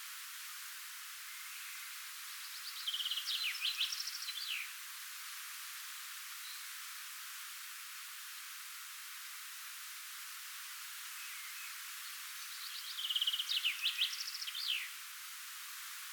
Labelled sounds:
Common Chaffinch (Fringilla coelebs)
- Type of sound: song